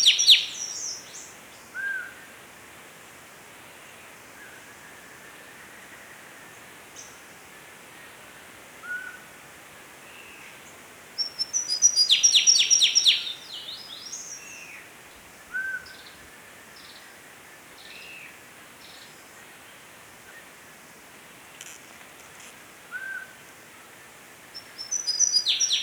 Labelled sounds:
Flavescent Warbler (Myiothlypis flaveola)
- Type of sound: song